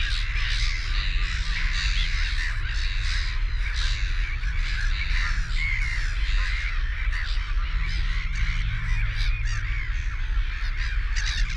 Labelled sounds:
Black-headed Gull (Chroicocephalus ridibundus)
- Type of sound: call